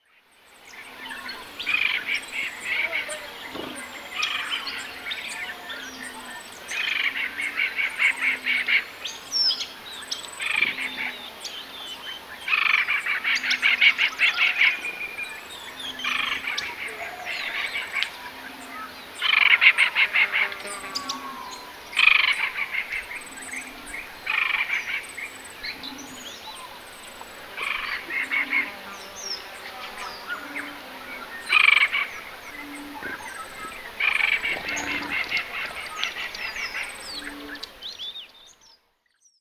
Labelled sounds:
Brown Falcon (Falco berigora)
- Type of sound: call
- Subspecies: berigora
- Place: Bowra Station, near Cunnamulla, Queensland, Australia
- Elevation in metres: 200
- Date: 2015-10-14 10:00